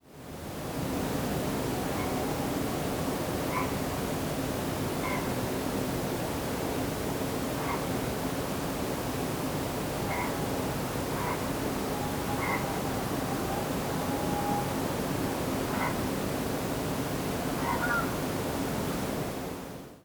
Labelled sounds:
Greater Flamingo (Phoenicopterus roseus)
- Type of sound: nocturnal flight call
- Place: Urbanização Mato Santo Espírito, Tavira, Faro, Portugal
- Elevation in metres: 30
- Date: 2021-09-13 04:07